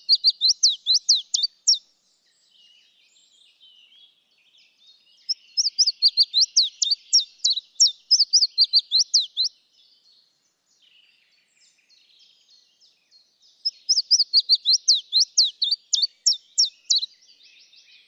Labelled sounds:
Common Chiffchaff (Phylloscopus collybita)